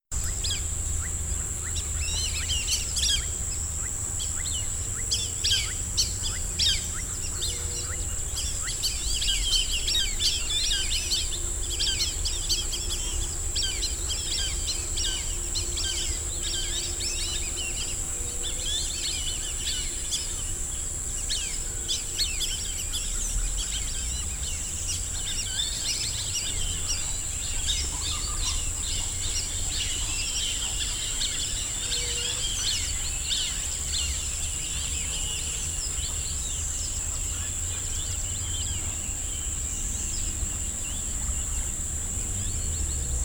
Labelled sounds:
Black-bellied Whistling Duck (Dendrocygna autumnalis)
- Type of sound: song
- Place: San Francisco Nature Reserve, Torti, Panama
- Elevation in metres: 320
- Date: 2017-06-06 06:59
- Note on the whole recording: About 30 ducks flying overhead. Recording cut to delete vehicle sounds and normalized to -3dB